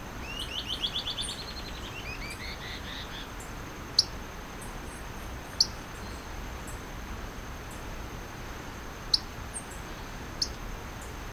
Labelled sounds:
Buff-rumped Warbler (Myiothlypis fulvicauda)
- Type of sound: call